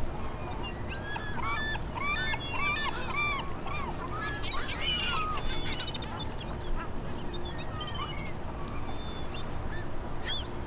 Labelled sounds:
Glaucous-winged Gull (Larus glaucescens)
- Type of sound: call